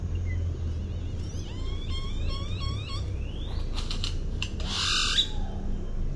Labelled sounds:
Great-tailed Grackle (Quiscalus mexicanus)
- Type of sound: song
- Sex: male
- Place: Ejido Tlacoteno, Minatitlan, Mexico
- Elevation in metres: 30
- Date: 2015-07-17 07:30